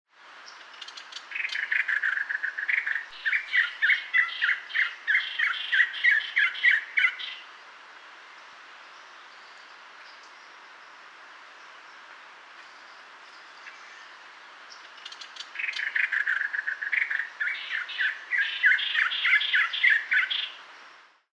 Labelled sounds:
Placid Greenbul (Phyllastrephus placidus)